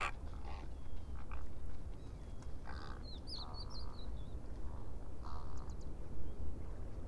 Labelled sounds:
Greater Flamingo (Phoenicopterus roseus)
- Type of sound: call
- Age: adult, juvenile
- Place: Almansil (near Faro), Loulé, Faro District, Portugal
- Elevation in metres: 0
- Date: 2022-09-30 12:25